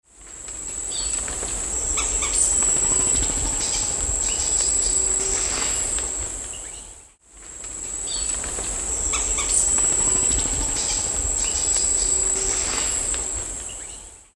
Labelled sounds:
Stripe-billed Aracari (Pteroglossus sanguineus)
- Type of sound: call
- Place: Esmeraldas: Playa de Oro, village and vicinity, Río Santiago, Ecuador
- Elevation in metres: 70
- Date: 1996-05-27